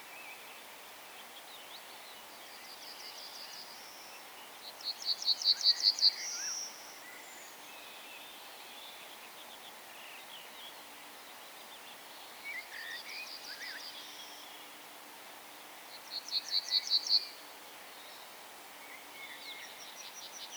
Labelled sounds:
Yellowhammer (Emberiza citrinella)
- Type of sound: song